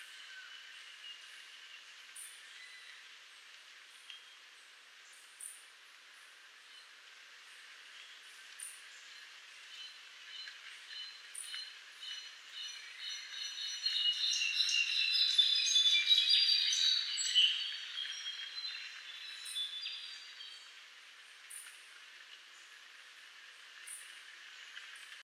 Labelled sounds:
Brown-backed Solitaire (Myadestes occidentalis)
- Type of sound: song